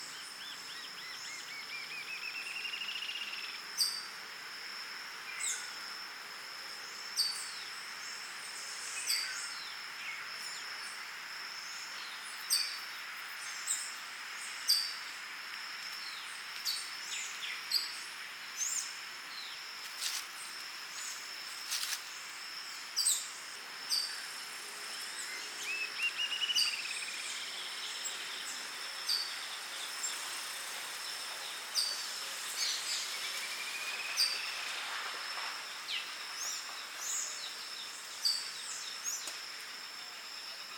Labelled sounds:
Blue-grey Saltator (Saltator coerulescens)
- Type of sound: call
- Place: Hotel Fazenda Mato Grosso, Coxipo, Mato Grosso, Brazil
- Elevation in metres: 160
- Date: 2017-04-04 06:30